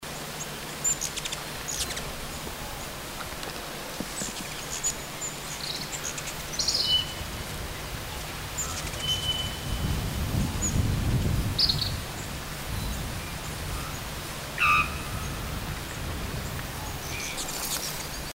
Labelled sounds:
Ruby-throated Hummingbird (Archilochus colubris)
- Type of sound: call
- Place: La Ensenada, Costa Rica
- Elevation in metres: 10
- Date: 2014-01-16 14:30